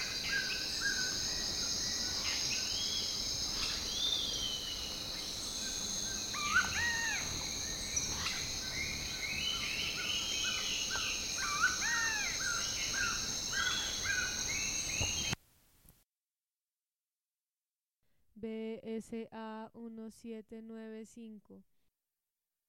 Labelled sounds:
Scaly-breasted Woodpecker (Celeus grammicus)
- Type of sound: song